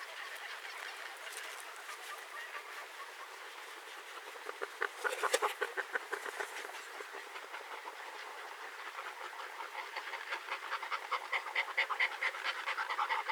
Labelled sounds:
Antarctic Petrel (Thalassoica antarctica)